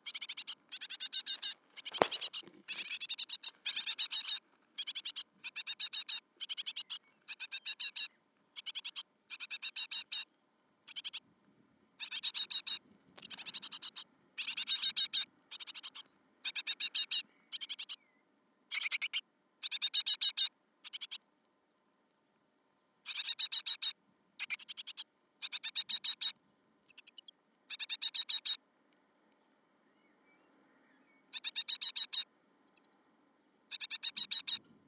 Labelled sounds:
Great Tit (Parus major)